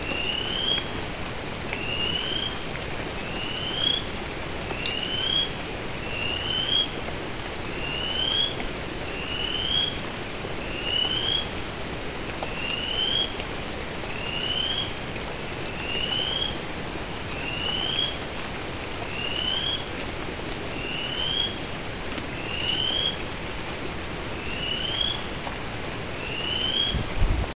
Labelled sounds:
Spillmann's Tapaculo (Scytalopus spillmanni)
- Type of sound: song